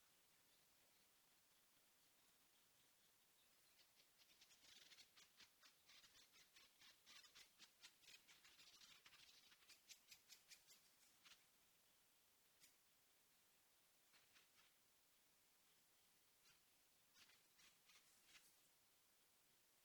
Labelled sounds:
Eurasian Reed Warbler (Acrocephalus scirpaceus)
- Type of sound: song